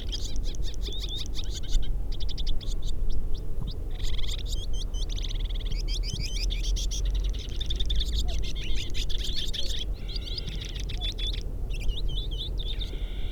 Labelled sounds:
Ethiopian Swallow (Hirundo aethiopica)